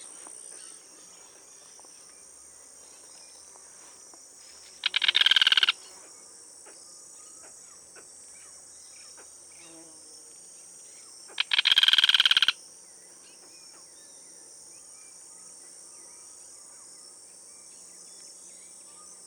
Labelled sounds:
Yellow-chinned Spinetail (Certhiaxis cinnamomeus)
- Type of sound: song